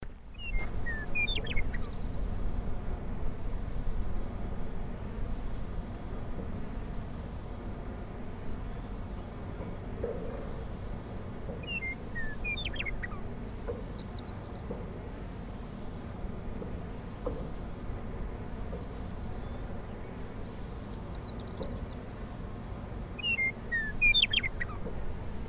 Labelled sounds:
Western Meadowlark (Sturnella neglecta)
- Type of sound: song
- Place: Ethridge, Toole County, Montana, United States
- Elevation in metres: 1100
- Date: 2016-05-02 09:38